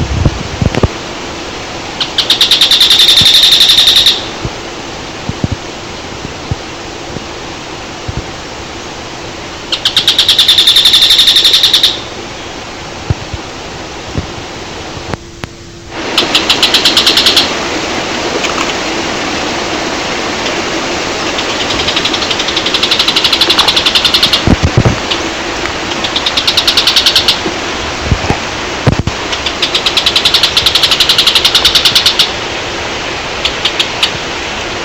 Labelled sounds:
Peruvian Treehunter (Thripadectes scrutator)
- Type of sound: Song